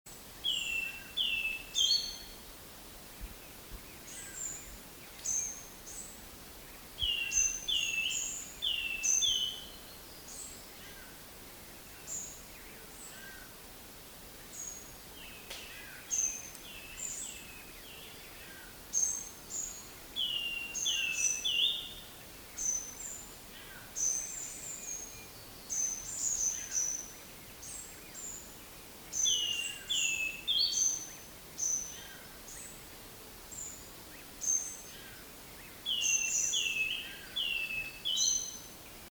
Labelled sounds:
Greenish Schiffornis (Schiffornis virescens)
- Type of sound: song
- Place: Atibaia, São Paulo, Brazil
- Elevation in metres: 800
- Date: 2014-08-22 09:00